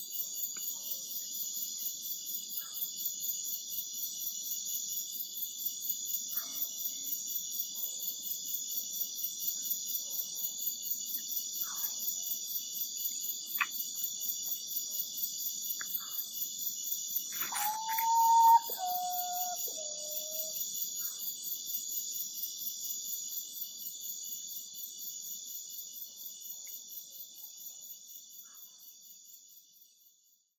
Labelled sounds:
Common Potoo (Nyctibius griseus)
- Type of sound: song